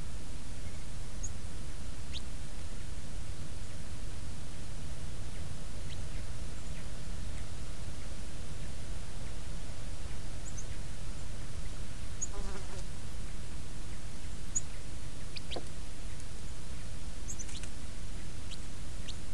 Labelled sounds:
Dusky Grasswren (Amytornis purnelli)
- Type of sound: call